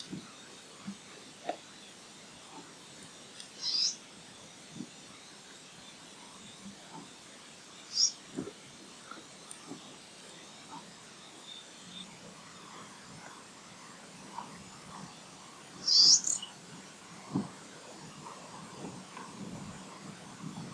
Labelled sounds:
Bushveld Pipit (Anthus caffer)
- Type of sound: call